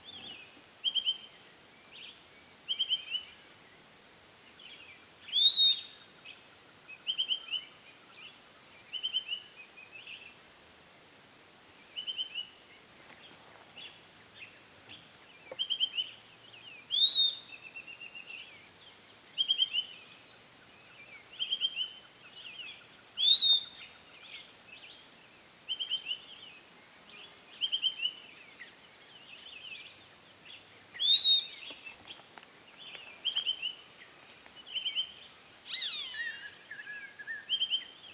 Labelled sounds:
Piratic Flycatcher (Legatus leucophaius)